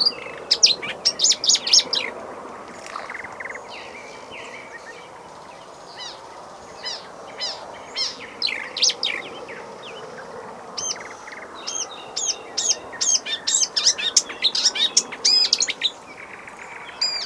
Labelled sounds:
Marsh Warbler (Acrocephalus palustris)
- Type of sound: song